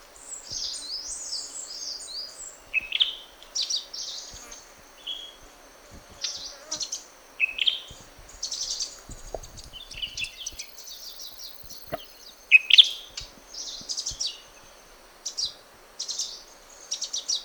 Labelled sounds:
Crimson-backed Sunbird (Leptocoma minima)
- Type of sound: call